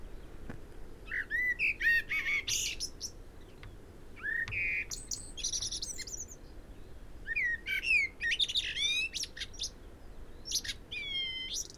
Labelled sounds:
Common Blackbird (Turdus merula)
- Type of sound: song
- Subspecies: merula
- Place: Ryedale District (near West Lutton), North Yorkshire, England, United Kingdom
- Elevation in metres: 100
- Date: 2022-04-23 06:20